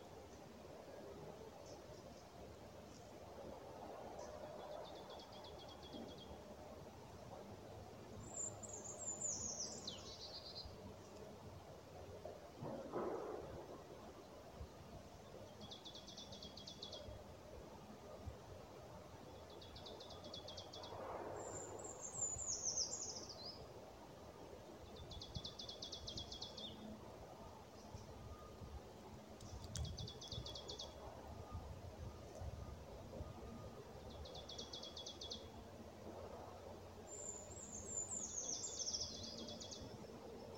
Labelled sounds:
Eurasian Treecreeper (Certhia familiaris)
- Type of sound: song